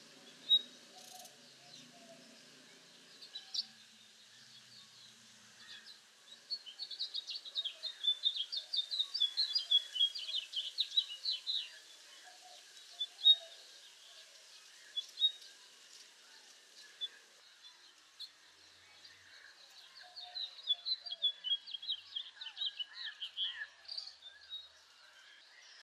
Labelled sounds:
House Finch (Haemorhous mexicanus)